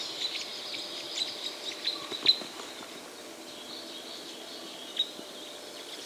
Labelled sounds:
Red Crossbill (Loxia curvirostra)
- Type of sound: flight call
- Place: Road to Teplie Ozera, Irkutsk Oblast, Russian Federation
- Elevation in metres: 480
- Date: 2019-06-21 05:00